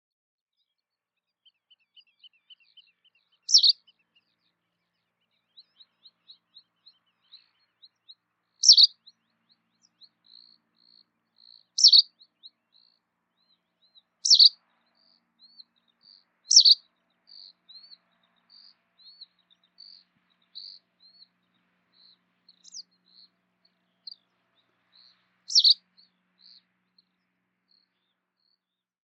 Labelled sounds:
White Wagtail (Motacilla alba)
- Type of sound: call
- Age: adult
- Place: Daviaud lim040 entry, France
- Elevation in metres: 0
- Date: 2023-04-25 11:06